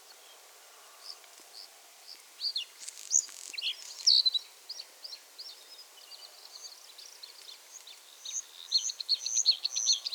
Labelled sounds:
Bluethroat (Luscinia svecica)
- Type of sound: song